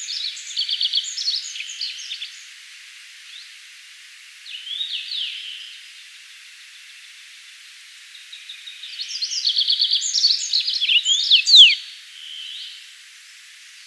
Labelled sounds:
Olive-backed Pipit (Anthus hodgsoni)
- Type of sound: song